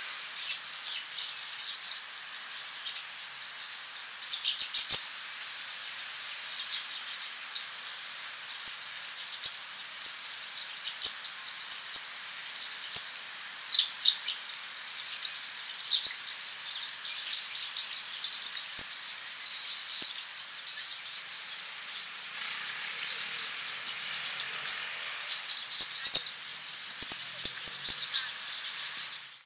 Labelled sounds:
Rosy Starling (Pastor roseus)
- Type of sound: call